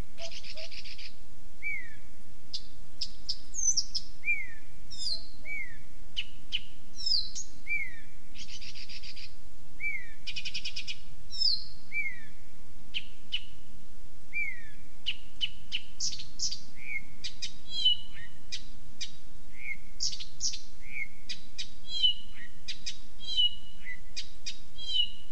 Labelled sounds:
Blyth's Reed Warbler (Acrocephalus dumetorum)
- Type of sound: song